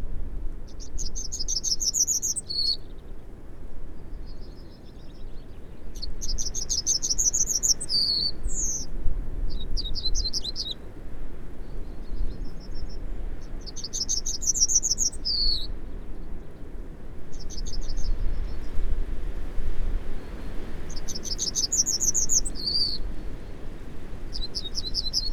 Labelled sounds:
Yellowhammer (Emberiza citrinella)
- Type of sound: song